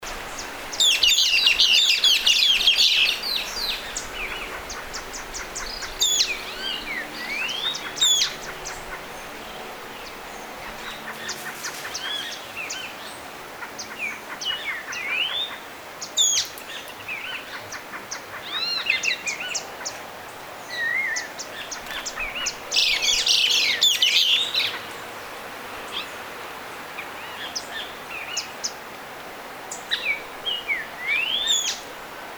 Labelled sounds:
Social Flycatcher (Myiozetetes similis)
- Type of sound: song
- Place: El Corpus, Departamento de Choluteca, Honduras
- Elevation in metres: 90
- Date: 2020-01-14 07:00